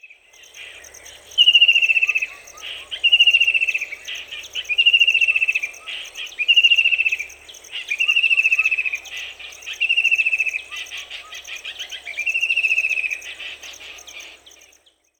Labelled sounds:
White-throated Kingfisher (Halcyon smyrnensis)
- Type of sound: song
- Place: Chitwan (near Ratnanagar), Narayani, Central Region, Nepal
- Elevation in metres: 190
- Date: 2012-03-29 07:00